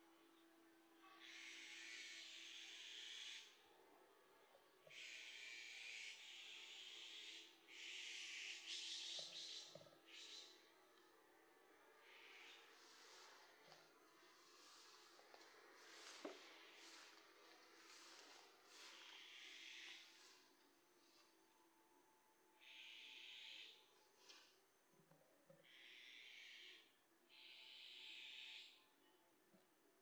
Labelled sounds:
Azure-winged Magpie (Cyanopica cyanus)